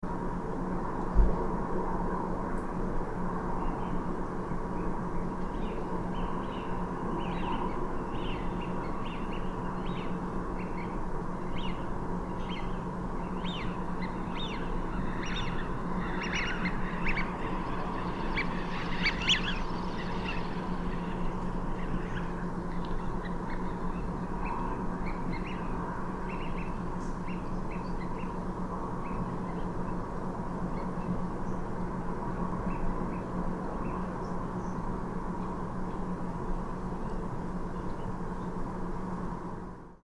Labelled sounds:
Eurasian Wigeon (Mareca penelope)
- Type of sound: nocturnal flight call
- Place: Pihlajamäki, Helsinki, Uusimaa, Finland
- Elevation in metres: 40
- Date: 2023-05-03 22:50